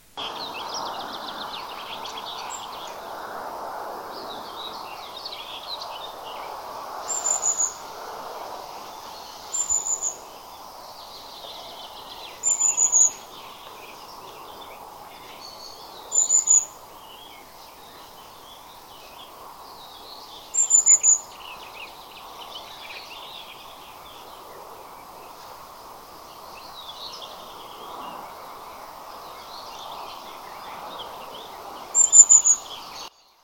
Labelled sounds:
Long-tailed Tit (Aegithalos caudatus)
- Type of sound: call
- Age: juvenile
- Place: Skövde, Skövde Municipality, Västra Götaland County, Sweden
- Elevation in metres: 240
- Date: 2023-06-03 05:40